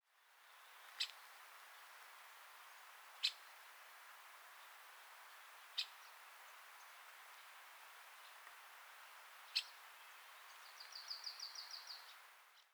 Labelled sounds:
White-winged Woodpecker (Dendrocopos leucopterus)
- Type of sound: call
- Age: adult
- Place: Manem, Шугнанский район, Горно-Бадахшанская автономная область, Tajikistan
- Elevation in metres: 2400
- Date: 2022-06-17 08:30